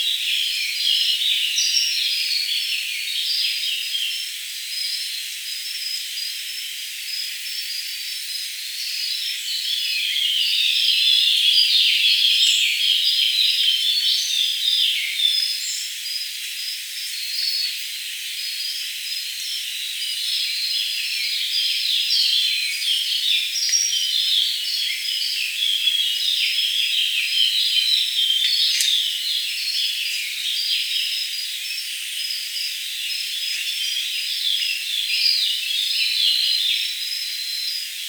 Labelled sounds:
Pemba Sunbird (Cinnyris pembae)
- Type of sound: song